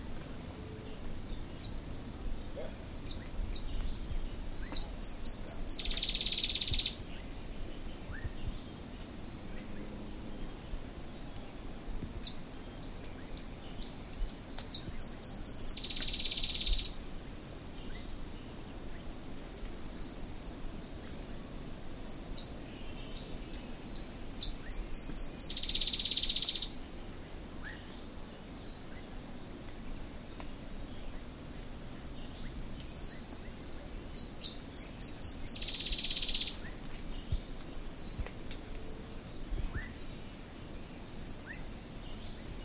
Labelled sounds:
Moustached Brushfinch (Atlapetes albofrenatus)
- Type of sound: song
- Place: Ocaña, Agua de la Virgen, Cerro de la virgen, Norte de Santander, Colombia
- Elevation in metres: 1600
- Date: 2005-07-28 7:05